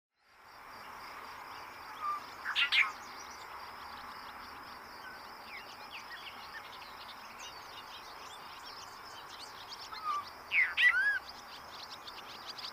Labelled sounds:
Bobolink (Dolichonyx oryzivorus)
- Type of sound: call, song
- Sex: male
- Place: Laudholm Farms, Wells, Maine, United States
- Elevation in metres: 10
- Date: 2012-05-18 09:42